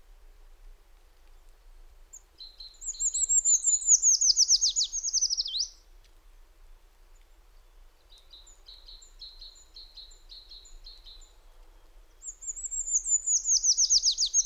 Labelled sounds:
Eurasian Treecreeper (Certhia familiaris)